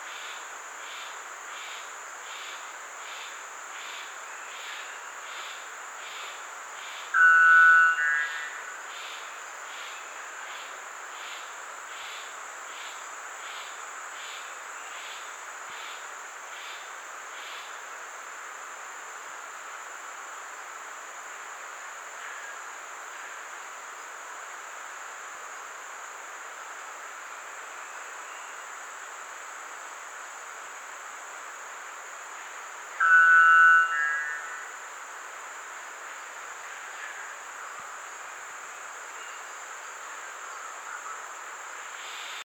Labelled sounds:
White Bellbird (Procnias albus)
- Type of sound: song